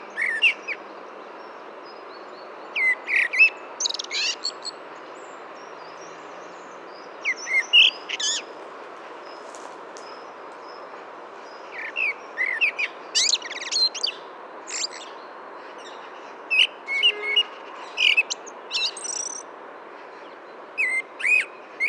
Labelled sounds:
Common Blackbird (Turdus merula)
- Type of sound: song